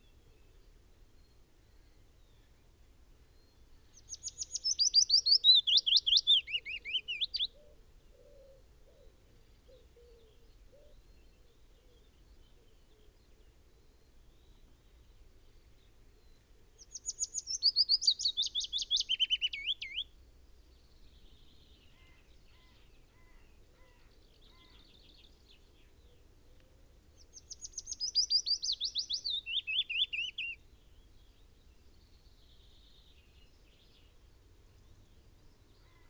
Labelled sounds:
Willow Warbler (Phylloscopus trochilus)
- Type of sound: song